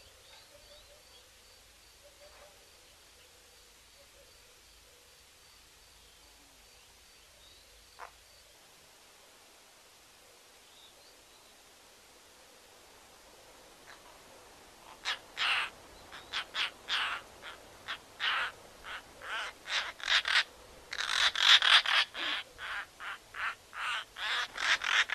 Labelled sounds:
European Roller (Coracias garrulus)